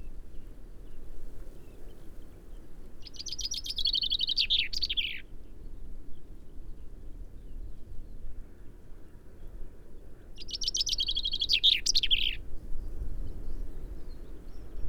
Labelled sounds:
Common Chaffinch (Fringilla coelebs)
- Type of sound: song